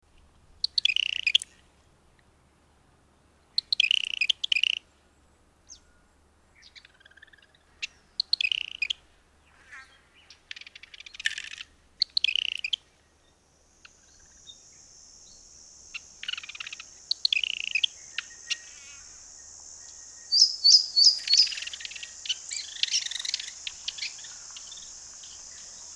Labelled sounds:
Red-capped Robin (Petroica goodenovii)
- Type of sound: call, song
- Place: Eulo Bore, Queensland, Australia
- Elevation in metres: 190
- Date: 2016-01-07 10:40
- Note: songs and calls from the male bird of a pair moving low through open mulga